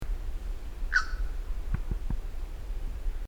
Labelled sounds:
Little Wattlebird (Anthochaera chrysoptera)
- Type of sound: call
- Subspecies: chrysoptera
- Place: Mogo Creek, Yengo National Park, New South Wales, Australia
- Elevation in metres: 240